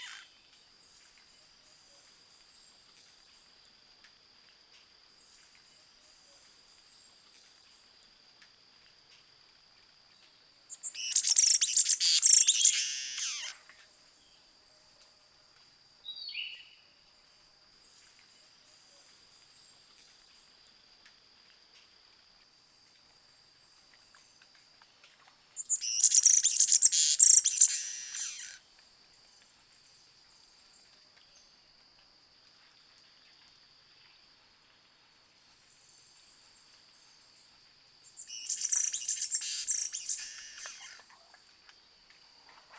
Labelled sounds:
Slaty Finch (Haplospiza rustica)
- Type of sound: song